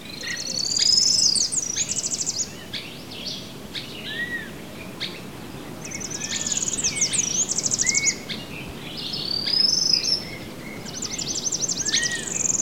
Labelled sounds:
Tropical Parula (Setophaga pitiayumi)
- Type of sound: song